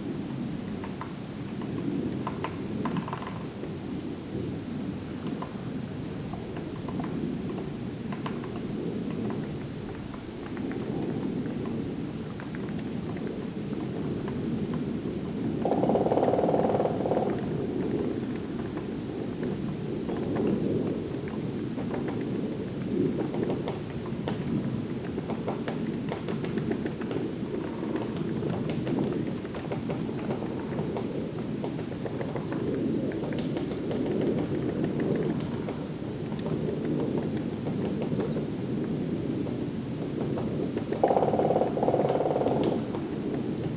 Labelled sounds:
Black Woodpecker (Dryocopus martius)